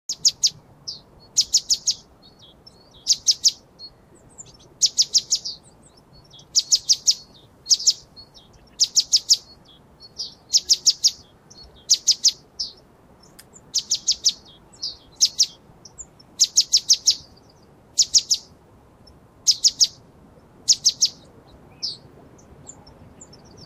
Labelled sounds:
Great Tit (Parus major)
- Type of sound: call
- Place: Dahme-Spreewald (near Heidesee), Brandenburg, Germany
- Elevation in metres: 40
- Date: 2015-02-23 08:45